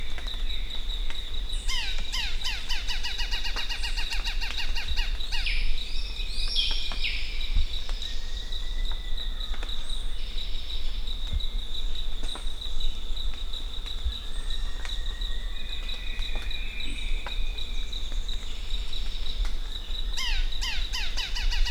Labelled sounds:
Grey-hooded Flycatcher (Mionectes rufiventris)
- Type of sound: song
- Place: Bandeira, Minas Gerais, Brazil
- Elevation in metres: 400
- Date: 2016-09-28 09:00